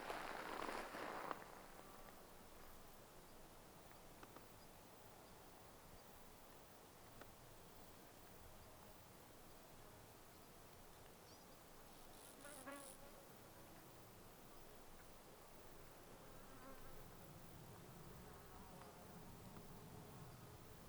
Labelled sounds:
Nymph-like Grasshopper (Chorthippus pulloides)
- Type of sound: calling song